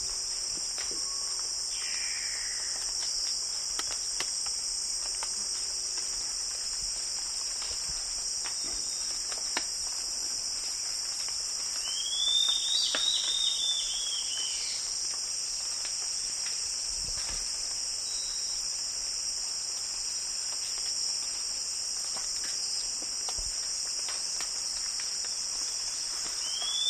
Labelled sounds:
Hairy-crested Antbird (Rhegmatorhina melanosticta)
- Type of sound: song